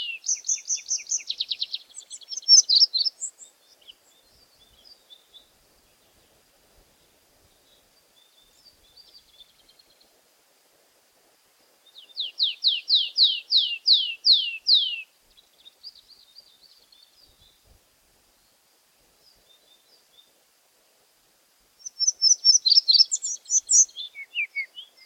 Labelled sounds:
Semicollared Flycatcher (Ficedula semitorquata)
- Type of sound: song